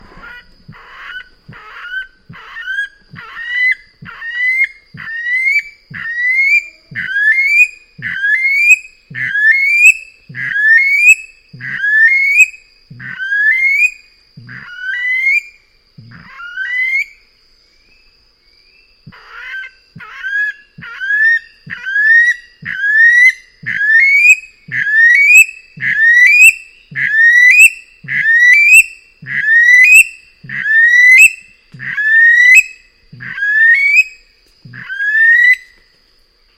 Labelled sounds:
White-throated Rail (Dryolimnas cuvieri)
- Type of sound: song
- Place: Diana, Antsiranana Province, Madagascar
- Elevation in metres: 1100
- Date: 2017-11-09 16:30